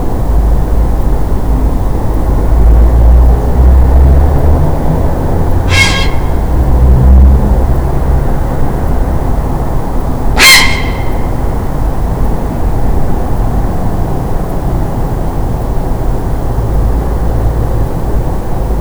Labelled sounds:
Grey Heron (Ardea cinerea)
- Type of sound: nocturnal flight call
- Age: adult
- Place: Great Britain (near Highbridge), Somerset, England, United Kingdom
- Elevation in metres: 10
- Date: 2023-10-04 05:57
- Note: Lovely, clear unfiltered flight call of a Grey Heron shortly before civil twilight